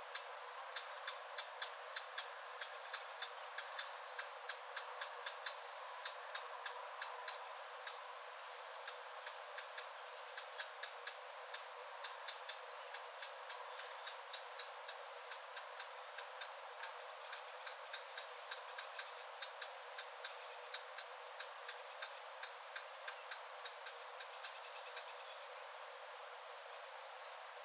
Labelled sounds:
Eurasian Blackcap (Sylvia atricapilla)
- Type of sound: alarm call